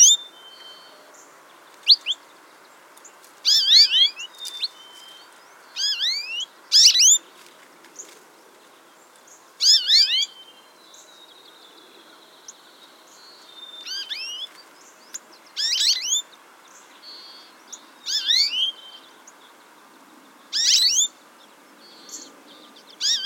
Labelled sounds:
American Goldfinch (Spinus tristis)
- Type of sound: call